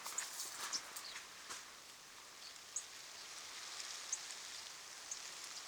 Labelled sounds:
Little Bunting (Emberiza pusilla)
- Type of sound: call
- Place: Argalant, Töv, Mongolia
- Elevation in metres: 1200
- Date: 2022-09-10 08:00